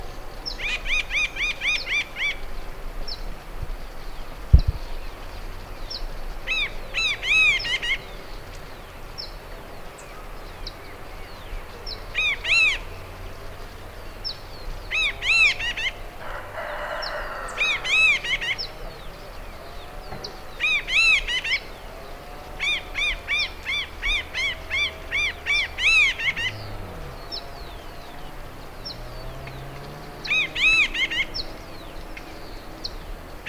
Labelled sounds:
Southern Mountain Cacique (Cacicus chrysonotus)
- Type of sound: song
- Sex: male
- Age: adult
- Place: Pasto, Nariño, Colombia
- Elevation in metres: 3000
- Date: 2018-09-19 08:00
- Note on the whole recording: An individual singing vigilance songs alone. An alarm song is vocalized at the final of the recording